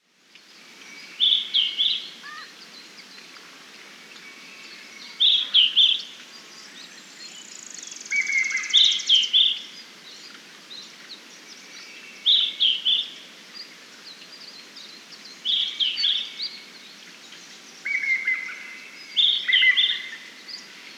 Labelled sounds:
Himalayan Bluetail (Tarsiger rufilatus)
- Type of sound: song
- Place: near Mangengoth, Helambu region, Nepal
- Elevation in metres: 3300
- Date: 2015-03-16 08:30